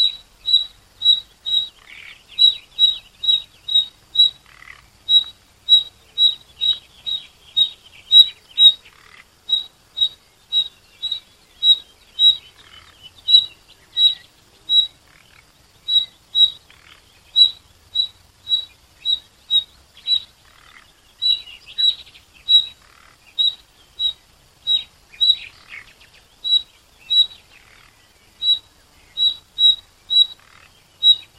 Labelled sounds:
Common Nightingale (Luscinia megarhynchos)
- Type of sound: call